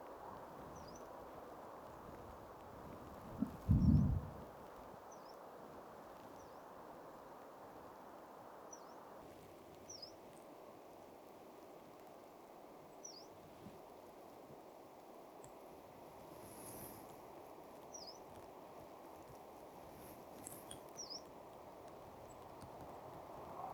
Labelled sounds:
Yellow-browed Warbler (Phylloscopus inornatus)
- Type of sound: call
- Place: Blåvand, Varde Municipality, Region of Southern Denmark, Denmark
- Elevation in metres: 10
- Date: 2022-11-12 12:00
- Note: The bird was calling from a Salix bush. The recording has been modified by reducing noise